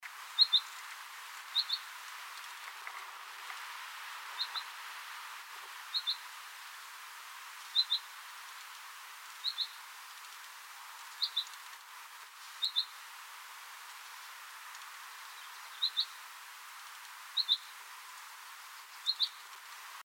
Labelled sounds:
Common Chaffinch (Fringilla coelebs)
- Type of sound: call
- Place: Meadow Nannhofen, Oberbayern, Bayern, Germany
- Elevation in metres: 550
- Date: 2017-04-29 18:00